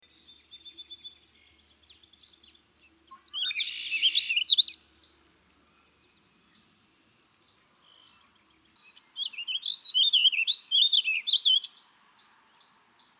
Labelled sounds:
Warbling Vireo (Vireo gilvus)
- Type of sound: song
- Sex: male
- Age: adult
- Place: Woodmont Orchard Hollis, Hillsborough County, New Hampshire, United States
- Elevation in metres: 120
- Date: 2020-05-24 10:30